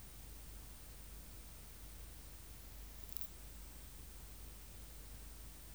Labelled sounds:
Poecilimon turcicus
- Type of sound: calling song
- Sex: male
- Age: adult
- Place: Lesbos/Mytilini, Umg. Larissos (Kolpos Geras), Greece
- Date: 1993-07-08
- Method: studio recording
- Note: Filename: potr9312_125.wav; light: position-detection lamp; tape no.: R93-1; Maennchen singt nur nach Fuehlerkontakt mit anderem Maennchen